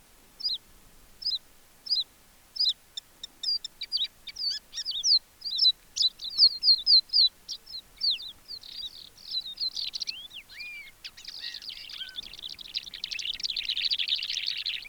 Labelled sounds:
Mediterranean Short-toed Lark (Alaudala rufescens)